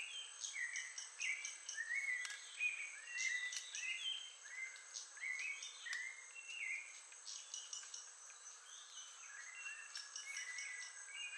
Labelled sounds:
Hauxwell's Thrush (Turdus hauxwelli)